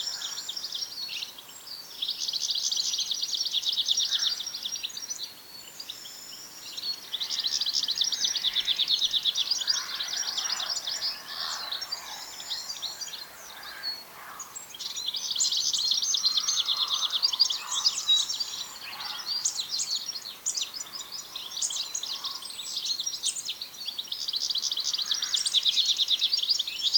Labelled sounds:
European Goldfinch (Carduelis carduelis)
- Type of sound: song